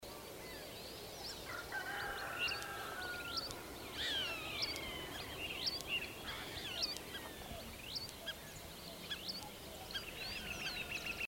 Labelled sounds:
Scarlet Flycatcher (Pyrocephalus rubinus)
- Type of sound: song
- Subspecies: rubinus
- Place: La Rinconada (3 km al SW de Saladillo), Saladillo, provincia Buenos Aires, Argentina
- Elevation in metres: 70
- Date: 2007-10-14